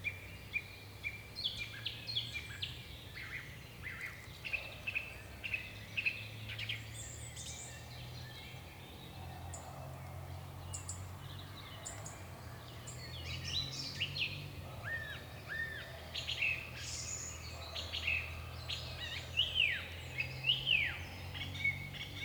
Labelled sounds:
Song Thrush (Turdus philomelos)